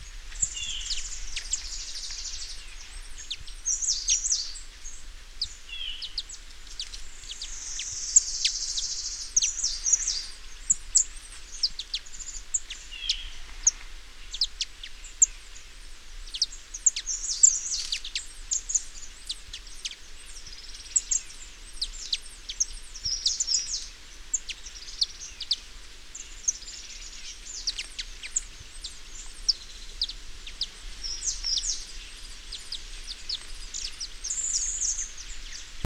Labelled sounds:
White-throated Bushtit (Aegithalos niveogularis)